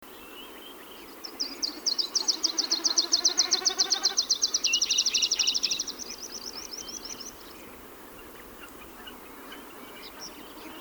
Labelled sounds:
Meadow Pipit (Anthus pratensis)
- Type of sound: song
- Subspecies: whistleri
- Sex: male
- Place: Thingvellir, Iceland
- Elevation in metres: 130
- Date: 1996-06-12